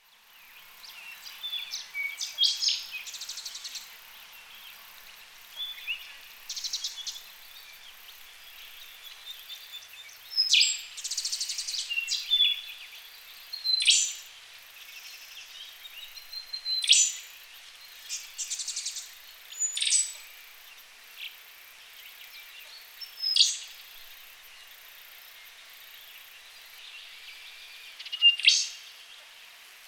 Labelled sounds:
Rufous Songlark (Cincloramphus mathewsi)
- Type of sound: call, song
- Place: Wallangra, New South Wales, Australia
- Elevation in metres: 500
- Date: 2015-10-12 10:00